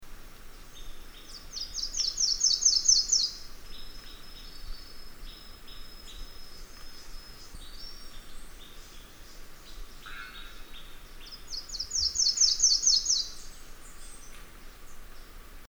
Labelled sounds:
Slate-throated Whitestart (Myioborus miniatus)
- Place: Upper escalera, Bolivar, Venezuela
- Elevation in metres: 1300
- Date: 2017-01-28 09:00